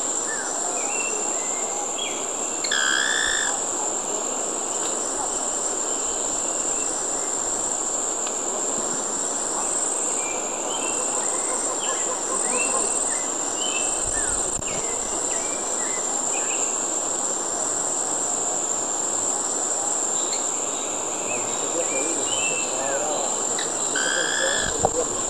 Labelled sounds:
Northern Bentbill (Oncostoma cinereigulare)
- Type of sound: song